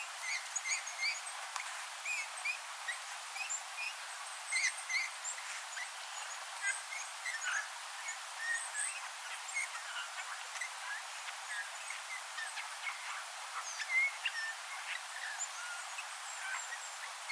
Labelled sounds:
Eurasian Bullfinch (Pyrrhula pyrrhula)
- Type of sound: song